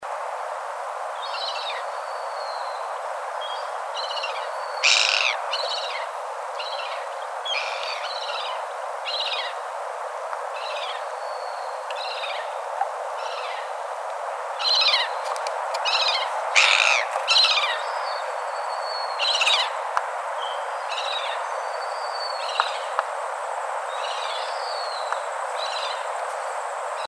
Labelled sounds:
Black-billed Gull (Chroicocephalus bulleri)
- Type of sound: begging call, call
- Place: South Beach estuary, Christchurch, New Zealand
- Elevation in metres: 0
- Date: 2010-03-09 15:00
- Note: Begging calls (the whinny) from juvenile following adult (giving the louder, more grating call) as they alighted on sand spit